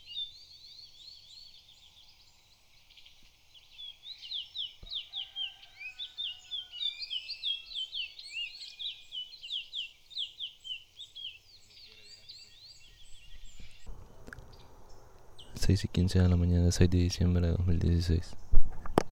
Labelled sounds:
Thick-billed Seed Finch (Sporophila funerea)
- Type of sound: song